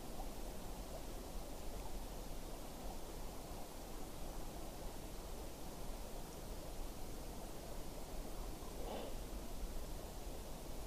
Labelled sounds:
Eurasian Eagle-Owl (Bubo bubo)